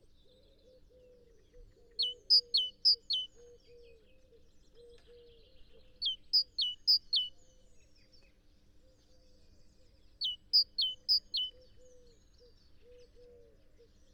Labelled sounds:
Great Tit (Parus major)
- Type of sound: song